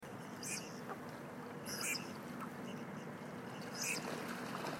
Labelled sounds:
Red-crested Pochard (Netta rufina)
- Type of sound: call
- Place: London Borough of Haringey (near London), Greater London, England, United Kingdom
- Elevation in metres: 50
- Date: 2018-02-04 16:30
- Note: Several males calling on a lake